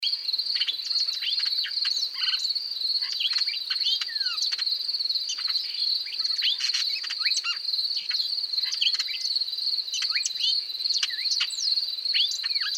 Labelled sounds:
Hooded Oriole (Icterus cucullatus)
- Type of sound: call, dawn song
- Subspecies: nelsoni
- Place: Portal, Arizona, United States
- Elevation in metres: 1400
- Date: 2014-07-07 04:38